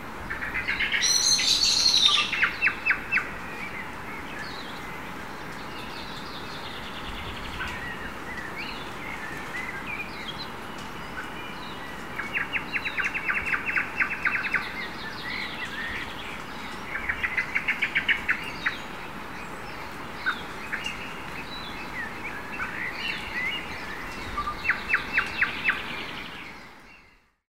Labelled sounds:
Tui (Prosthemadera novaeseelandiae)